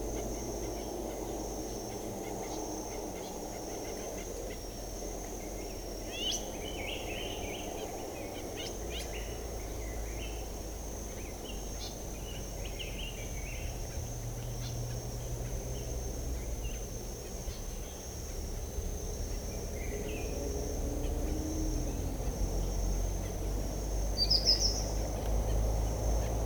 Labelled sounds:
Olive Bulbul (Iole viridescens)
- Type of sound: call